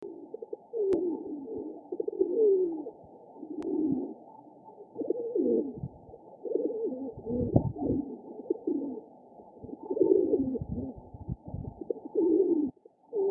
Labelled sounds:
Rock Dove (Columba livia)
- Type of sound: call
- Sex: male
- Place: Augsburg, Untere Jakobermauer, Germany
- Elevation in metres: 480
- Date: 2017-05-21 09:30
- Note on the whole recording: Columba livia domestica -'display calls' -- in city habitat - habi: 'unte-jakomau-CIY1'